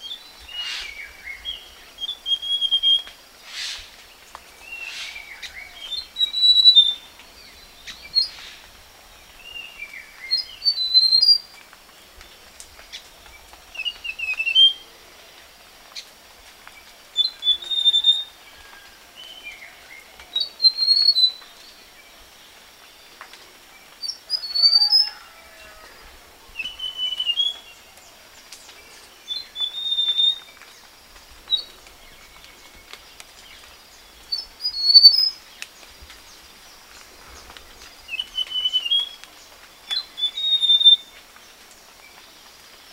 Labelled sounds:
Mountain Tailorbird (Phyllergates cucullatus)
- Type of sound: song